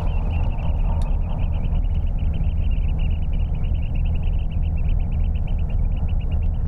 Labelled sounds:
Eurasian Oystercatcher (Haematopus ostralegus)
- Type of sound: flight call
- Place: Nummer Een, Nummer Een (near Hoofdplaat), Sluis, Zeeland, Netherlands
- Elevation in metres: 0
- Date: 2023-01-28 10:00